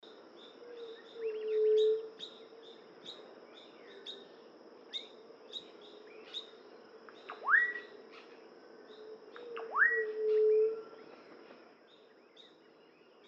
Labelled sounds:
White-tipped Dove (Leptotila verreauxi)
- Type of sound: song
- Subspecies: bangsi
- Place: Paval, Chiapas, Mexico
- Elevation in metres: 500
- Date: 2015-03-29 07:56